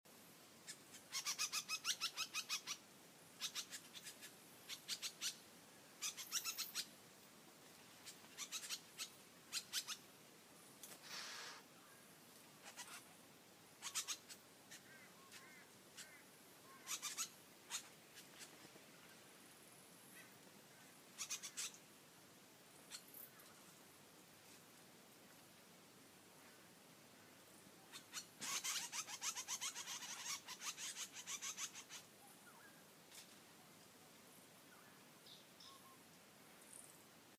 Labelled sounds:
White-gaped Honeyeater (Stomiopera unicolor)
- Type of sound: alarm call
- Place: Broome Bird Observatory, Western Australia, Australia
- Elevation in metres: 20
- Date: 2015-03-22 17:30
- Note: Seemingly agitated birds in a tree, near a nest (possibly with a curled python inside?)